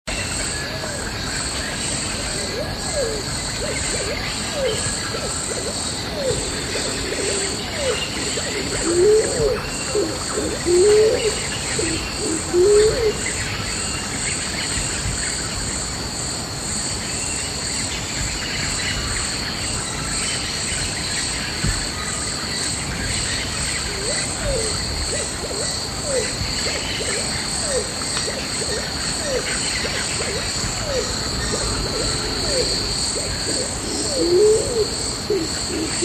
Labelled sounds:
Scaled Pigeon (Patagioenas speciosa)
- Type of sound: song
- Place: Heath River Wildlife Center, Rio Heath, La Paz, Bolivia
- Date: 2005-04-16 9:16